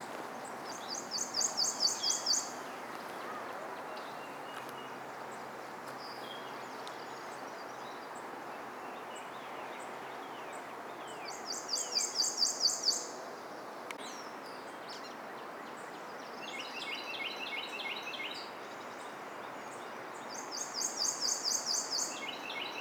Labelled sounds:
Prothonotary Warbler (Protonotaria citrea)
- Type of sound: song
- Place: North Carolina (near Durham), Durham County, North Carolina, United States
- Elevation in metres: 80
- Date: 2017-04-15 09:00